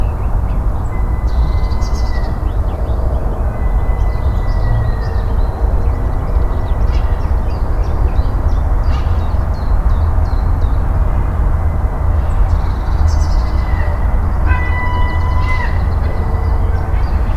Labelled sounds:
European Herring Gull (Larus argentatus)
- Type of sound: call
- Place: Dziki Park Angielski na Gocławiu (near Warszawa), Warszawa, Mazowieckie, Poland
- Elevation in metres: 80
- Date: 2021-05-11 05:30